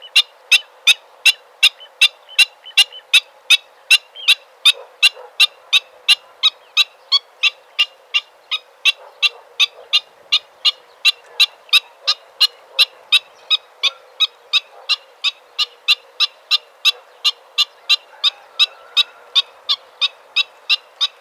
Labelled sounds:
Black-winged Stilt (Himantopus himantopus)
- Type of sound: alarm call, call
- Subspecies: himantopus
- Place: Għadira Nature Reserve (near Il-Mellieħa), Malta
- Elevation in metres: 0
- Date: 2017-06-21 18:00
- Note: alarm calls of adult birds with chicks nearby